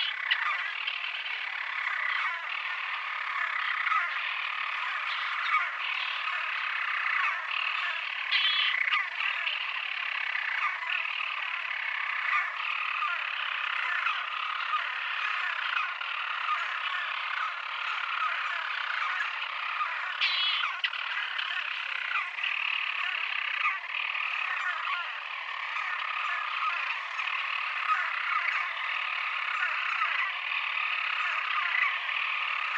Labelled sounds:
European Storm Petrel (Hydrobates pelagicus)